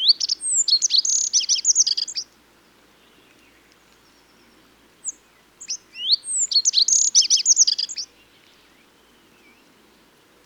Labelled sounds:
Rock Bunting (Emberiza cia)
- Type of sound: song